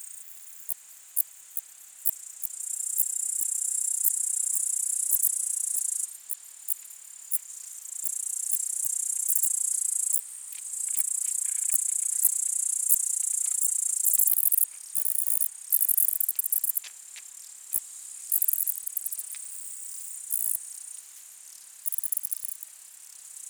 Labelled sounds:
Dark Bush-cricket (Pholidoptera griseoaptera)
- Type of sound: rivalry song
- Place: Arrondissement de Gap (near Orcières), Hautes-Alpes, Provence-Alpes-Côte d'Azur, France
- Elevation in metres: 1600
- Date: 2021-08-13 19:00